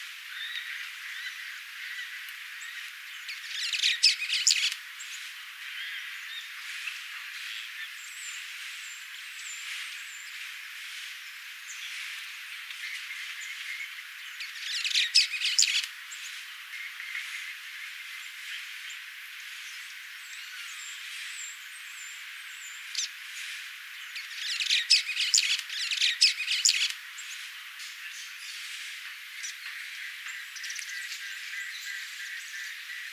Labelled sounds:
White-browed Sparrow-Weaver (Plocepasser mahali)
- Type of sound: song
- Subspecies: melanorhynchus
- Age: adult
- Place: Awasa, Sidama, Southern Nations, Nationalities, and People's Region, Ethiopia
- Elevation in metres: 1700
- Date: 2019-10-28 09:00
- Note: Calls from several individuals